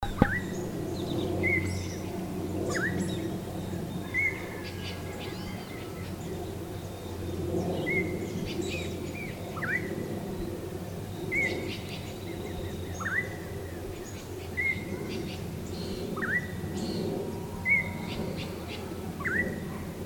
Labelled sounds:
Rosy Thrush-tanager (Rhodinocichla rosea)
- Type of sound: song
- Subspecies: harterti
- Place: Anapoima, Cundinamarca, Colombia
- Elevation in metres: 700
- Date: 2018-09-10 06:52